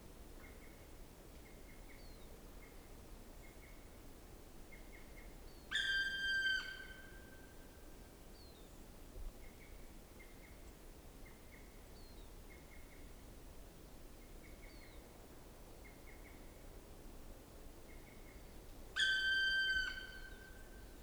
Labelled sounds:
Black Woodpecker (Dryocopus martius)